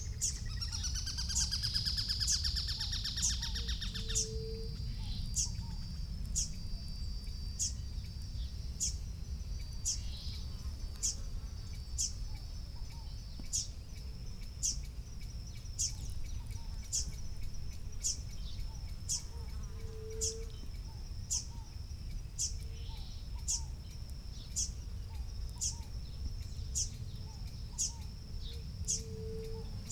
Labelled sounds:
Yellow-bellied Seedeater (Sporophila nigricollis)
- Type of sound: song